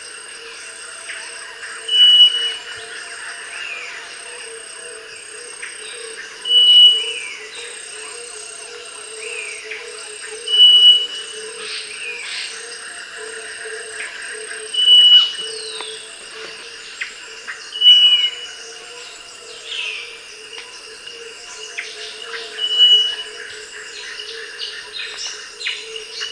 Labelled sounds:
Blackcap Illadopsis (Illadopsis cleaveri)
- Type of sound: song